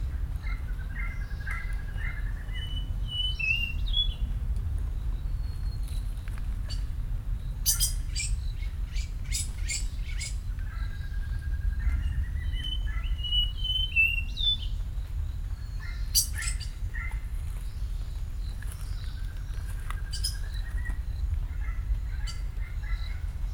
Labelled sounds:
Blue-black Grosbeak (Cyanoloxia cyanoides)